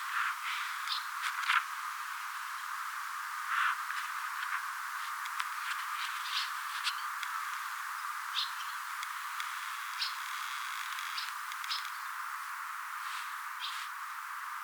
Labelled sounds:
Barn Swallow (Hirundo rustica)
- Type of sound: call